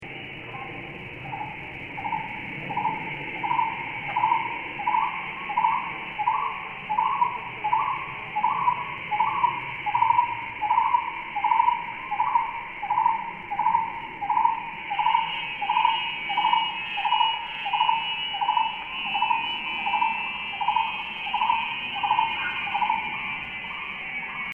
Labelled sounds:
Green-eared Barbet (Psilopogon faiostrictus)
- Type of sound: call
- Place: Cuc Phuong National Park, Nho Quan District, Ninh Binh province, Vietnam
- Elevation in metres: 300
- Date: 2019-06-12 18:00
- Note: Recorded using Song Meter 4 bioacoustic recorder